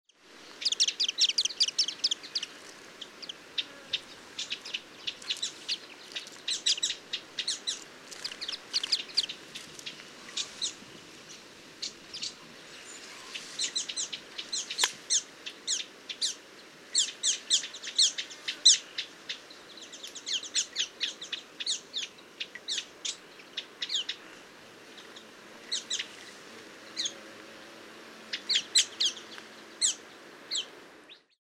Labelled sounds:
Sri Lanka White-eye (Zosterops ceylonensis)
- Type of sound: call
- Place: Horton Plains, Sri Lanka
- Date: 2016-03-24 8:30